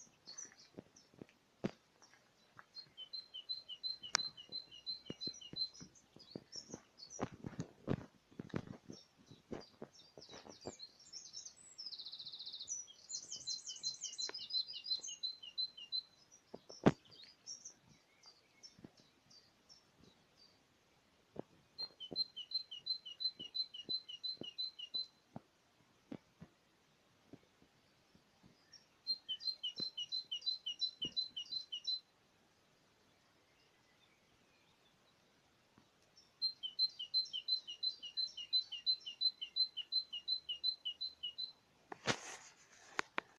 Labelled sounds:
Great Tit (Parus major)
- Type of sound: song